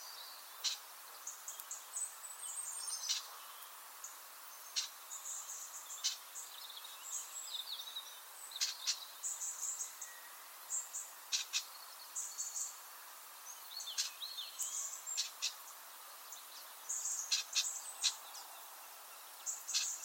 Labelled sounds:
Eurasian Reed Warbler (Acrocephalus scirpaceus)
- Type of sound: call